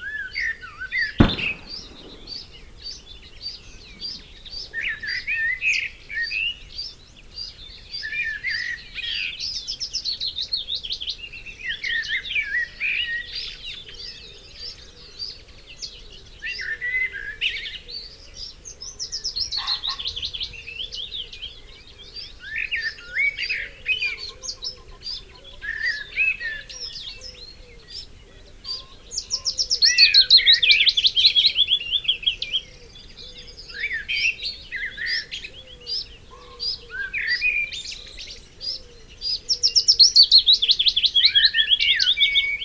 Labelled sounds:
Willow Warbler (Phylloscopus trochilus)